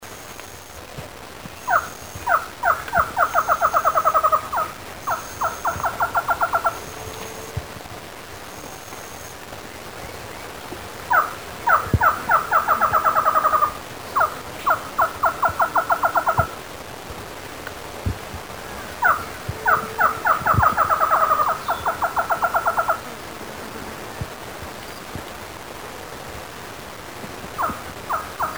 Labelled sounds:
Castelnau's Antshrike (Thamnophilus cryptoleucus)
- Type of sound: duet
- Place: Orellana: river island at Añangu, Ecuador
- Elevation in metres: 220
- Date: 1996-01-30